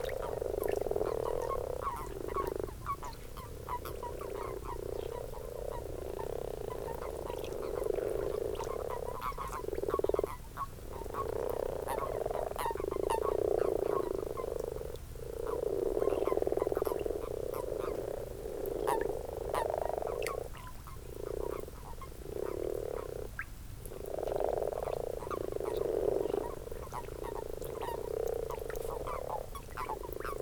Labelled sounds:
Common Frog (Rana temporaria)
- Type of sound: advertisement call